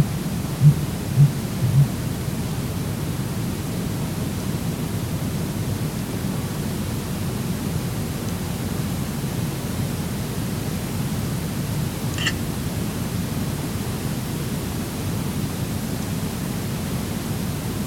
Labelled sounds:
Sooty Grouse (Dendragapus fuliginosus)
- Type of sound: song